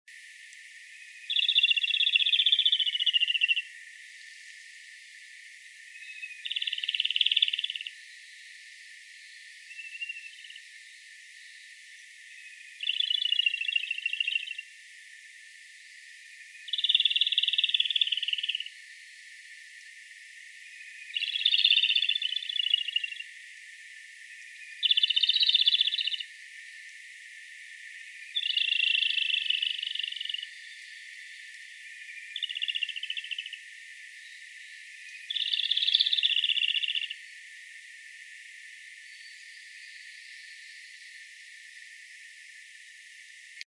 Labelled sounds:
Rufous-tailed Robin (Larvivora sibilans)
- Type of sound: song, subsong
- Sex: male
- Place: Daejeon, Daejeon, South Korea
- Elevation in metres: 160
- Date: 2014-05-03 10:30
- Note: Same individual as XC176996 but cleaned up a bit